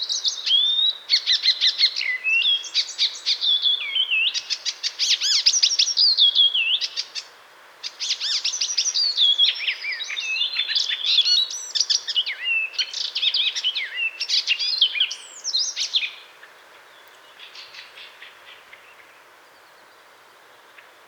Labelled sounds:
Icterine Warbler (Hippolais icterina)
- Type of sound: song